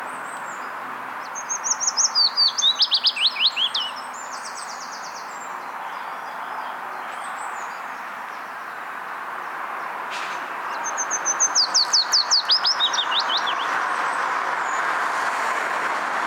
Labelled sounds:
Willow Warbler (Phylloscopus trochilus)
- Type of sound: song
- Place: Cork, County Cork, Ireland
- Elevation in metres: 0
- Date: 2018-04-20 13:44